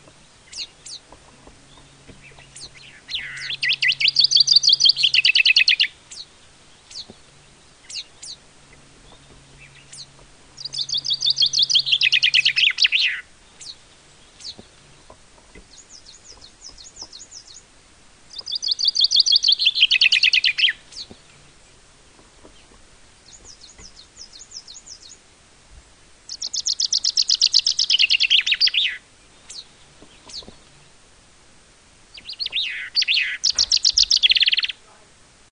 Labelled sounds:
Common Chaffinch (Fringilla coelebs)
- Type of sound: song